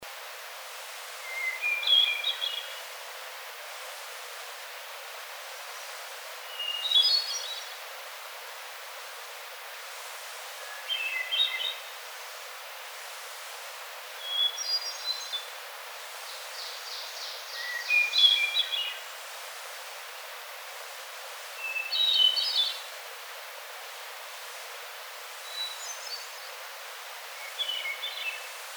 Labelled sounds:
Hermit Thrush (Catharus guttatus)
- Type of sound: song
- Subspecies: faxoni
- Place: Island Pond, Brighton, Essex, Vermont, United States
- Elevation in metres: 380
- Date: 1994-07-01
- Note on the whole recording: Natural song in understory of spruce-dominated forest